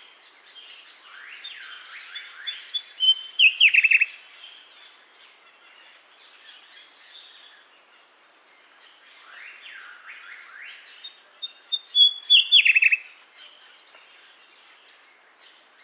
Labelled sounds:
Grey-bellied Tesia (Tesia cyaniventer)
- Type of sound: song